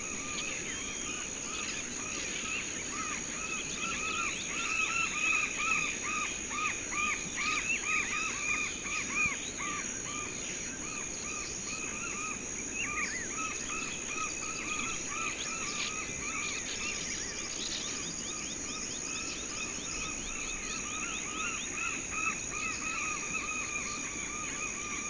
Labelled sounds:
Red-bellied Macaw (Orthopsittaca manilatus)
- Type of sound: flight call